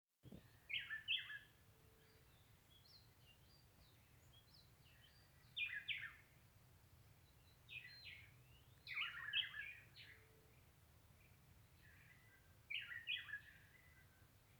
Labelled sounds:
Rosy Thrush-tanager (Rhodinocichla rosea)
- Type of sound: song, subsong
- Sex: female, male
- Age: adult
- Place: Estacion biologica de Chamela, Jalisco, Mexico
- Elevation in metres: 60
- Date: 2019-05-12 09:00
- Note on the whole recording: At least 4 indidivuals seen jumping, walking and singing on the ground and low branches of the dense dry forest. 3 males and 1 female. Recorded with Samsung A7, original in wav format, not modified